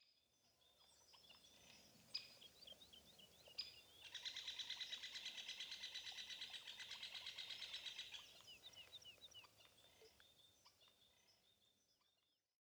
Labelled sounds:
Great Spotted Woodpecker (Dendrocopos major)
- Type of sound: song
- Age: adult
- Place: Priorat (near Ulldemolins), Tarragona, Catalonia, Spain
- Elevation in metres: 550
- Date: 2024-03-16 08:43